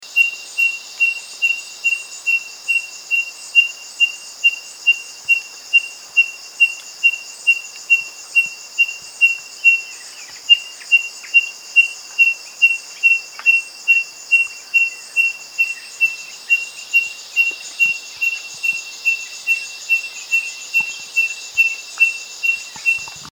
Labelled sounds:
West African Wattle-eye (Platysteira hormophora)
- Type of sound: song
- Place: Kakum NP (Abrufo Forest), Ghana
- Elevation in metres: 170
- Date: 2016-04-08